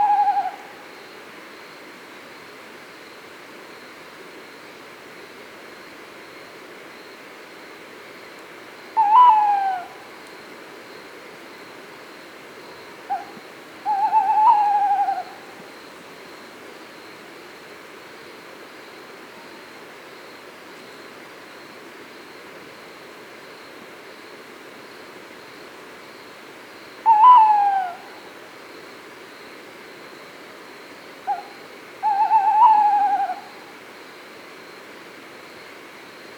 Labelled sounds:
Tawny Owl (Strix aluco)
- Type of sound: call